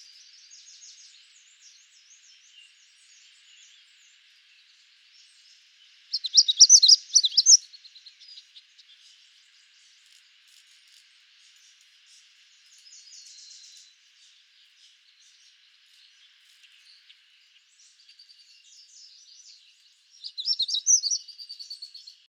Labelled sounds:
Magnolia Warbler (Setophaga magnolia)
- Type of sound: song